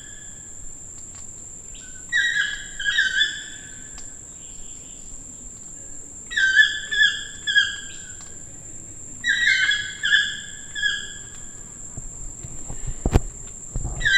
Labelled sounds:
Yellow-throated Toucan (Ramphastos ambiguus)
- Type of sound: song